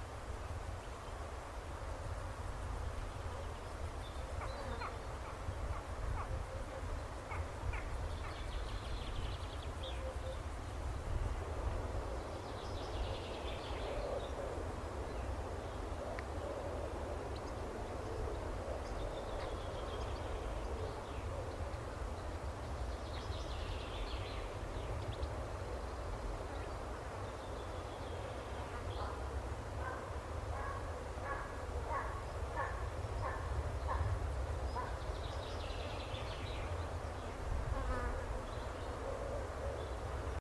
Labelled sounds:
Spanish Imperial Eagle (Aquila adalberti)
- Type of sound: flight call